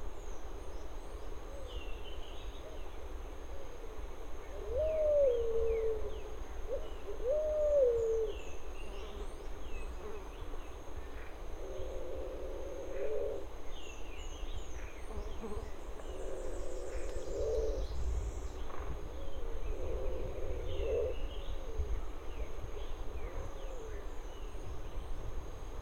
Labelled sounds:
Pale-vented Pigeon (Patagioenas cayennensis)
- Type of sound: song